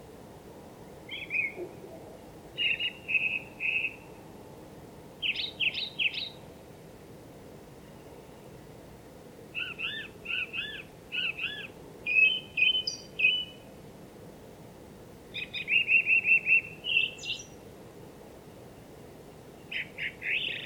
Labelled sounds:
Song Thrush (Turdus philomelos)
- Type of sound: song
- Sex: male
- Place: Great Britain (near Meppershall), Central Bedfordshire, England, United Kingdom
- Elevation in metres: 70
- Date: 2019-07-08 03:54
- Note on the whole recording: Beginning of the dawn chorus, captured on recorder left running in the garden all night